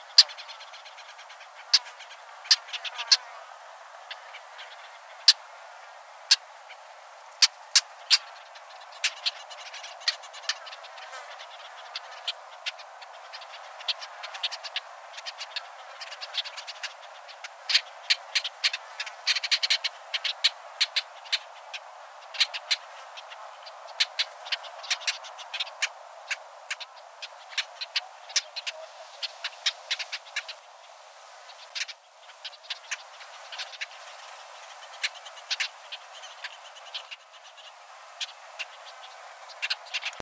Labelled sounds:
Brewer's Blackbird (Euphagus cyanocephalus)
- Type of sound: call